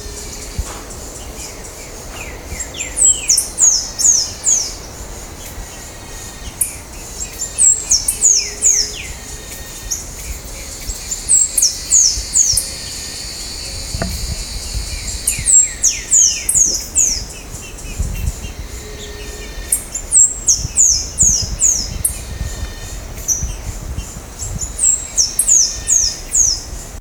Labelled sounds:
Saffron-billed Sparrow (Arremon flavirostris)